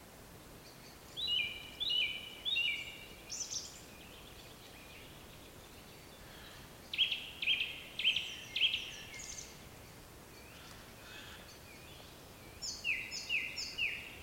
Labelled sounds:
Song Thrush (Turdus philomelos)
- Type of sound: song